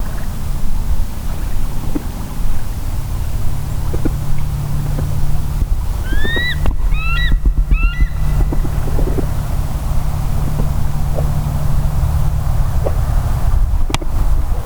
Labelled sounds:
Bald Eagle (Haliaeetus leucocephalus)
- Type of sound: call
- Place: Masonville Township (near Rapid River), Delta County, Michigan, United States
- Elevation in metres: 180
- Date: 2023-12-25 14:00
- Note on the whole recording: Unmodified recording made in dense fog at edge of water. No birds could be seen because of the weather conditions. This was the third day of dense fog, and the warmer temperatures had resulted in melting of lake ice. Birds, probably ducks, could be heard splashing in the water, but they couldn't be seen. The eagles were farther away. This area is favored by Bald Eagles, especially when terns and ducks are nesting nearby